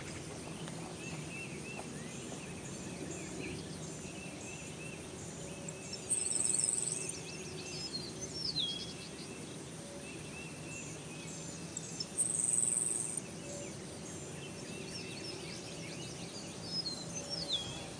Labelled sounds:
Grasshopper Sparrow (Ammodramus savannarum)
- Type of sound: song